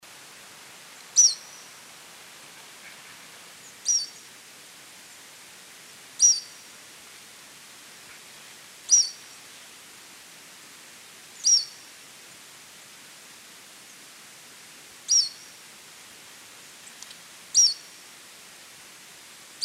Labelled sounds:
Black-throated Thistletail (Asthenes harterti)
- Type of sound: call
- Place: Corani, Chapare, Cochabamba, Bolivia
- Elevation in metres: 3300
- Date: 2021-02-23 17:30
- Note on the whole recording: DCB 829-5